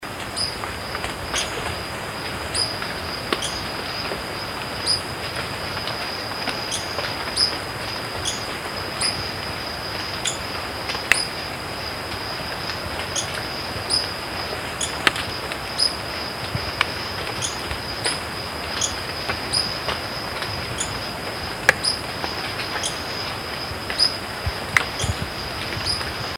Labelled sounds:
Napo Sabrewing (Campylopterus villaviscensio)
- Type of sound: song
- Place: Morona-Santiago: w-slope Cord. de Cutucú, Ecuador
- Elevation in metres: 1400
- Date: 2002-08-15 17:02